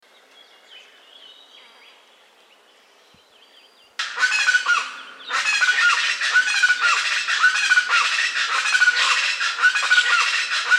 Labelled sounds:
Rufous-bellied Chachalaca (Ortalis wagleri)
- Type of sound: song
- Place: Tecuitata (pueblo), San Blas, Nayarit, Mexico
- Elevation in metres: 240
- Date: 2015-04-09 09:06